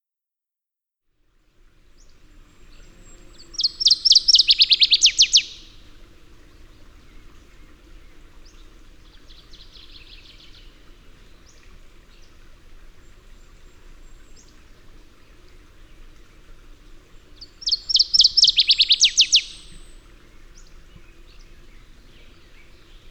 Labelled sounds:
Northern Waterthrush (Parkesia noveboracensis)
- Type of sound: song
- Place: Fraser-Fort George F (near Prince George), Fraser-Fort George, British Columbia, Canada
- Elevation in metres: 700
- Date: 2018-05-20 13:30
- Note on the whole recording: Bird singing from elevated perch over a running stream